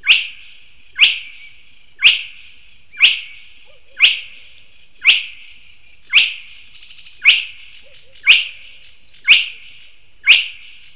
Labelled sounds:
Spotted Crake (Porzana porzana)
- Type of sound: song